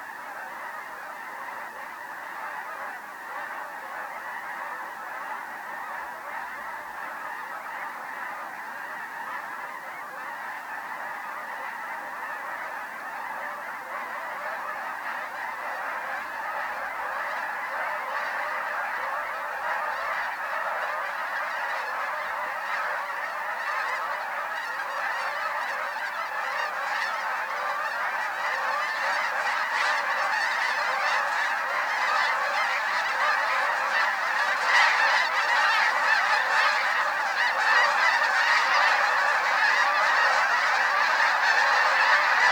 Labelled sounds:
Snow Goose (Anser caerulescens)
- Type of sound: call